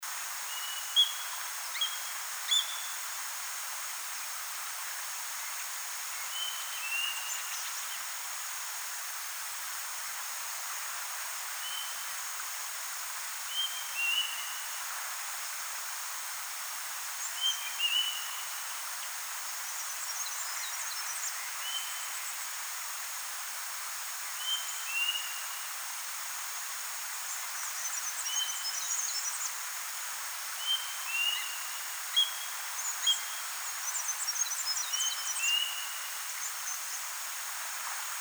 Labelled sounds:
Spotted Harrier (Circus assimilis)
- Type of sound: call
- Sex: male
- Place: Toraut, Sulawesi, Indonesia
- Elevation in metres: 240
- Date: 2014-08-19 08:07
- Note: Calling from the top of a tall tree at the edge of the river. Male and female both present at the site and perhaps breeding nearby